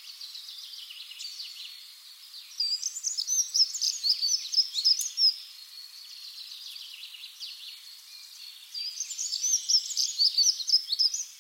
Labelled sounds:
Dunnock (Prunella modularis)
- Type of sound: song